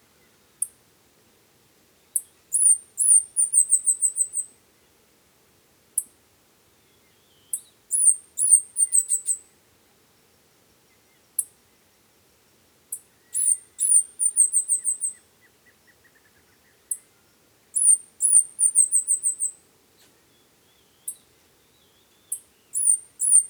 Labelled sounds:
Sao Francisco Sparrow (Arremon franciscanus)
- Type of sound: song